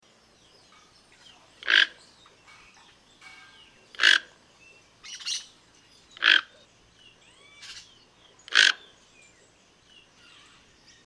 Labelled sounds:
Toco Toucan (Ramphastos toco)
- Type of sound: call
- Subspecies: albogularis
- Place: Fazenda Santa Tereza, Rio Pixaim, Mato Grosso, Brazil
- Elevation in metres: 110
- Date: 2012-10-13 06:30
- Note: natural vocalization; calls from a bird coming into a feeder by the edge of a lodge